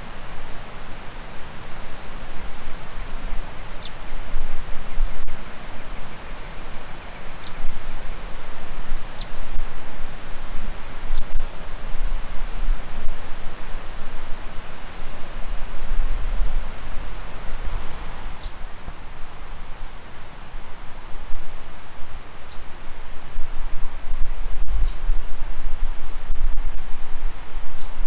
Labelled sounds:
Chestnut-sided Warbler (Setophaga pensylvanica)
- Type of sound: call